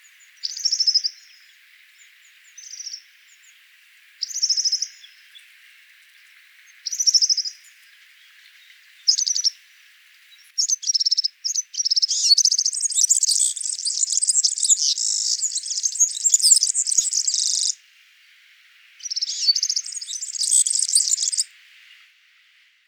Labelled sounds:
European Serin (Serinus serinus)